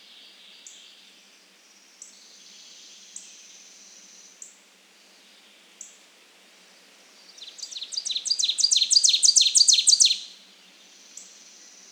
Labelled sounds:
Ovenbird (Seiurus aurocapilla)
- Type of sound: song